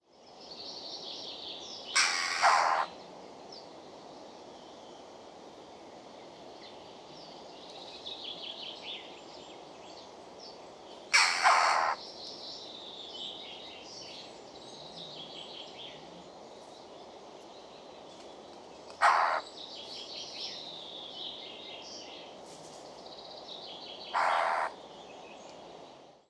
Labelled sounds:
Western Jackdaw (Coloeus monedula)
- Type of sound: alarm call
- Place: Baggböle, Umeå, Västerbottens län, Sweden
- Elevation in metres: 10
- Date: 2019-06-11 09:00
- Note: Contact between two birds; one inside the hole nest and the other perched outside in the tree